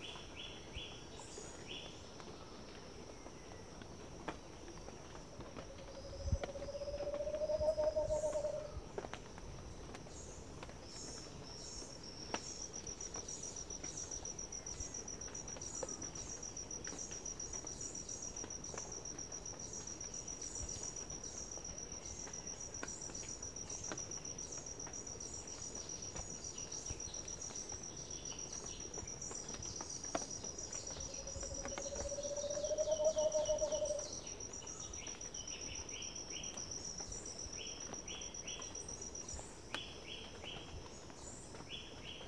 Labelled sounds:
Scaled Antpitta (Grallaria guatimalensis)
- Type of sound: song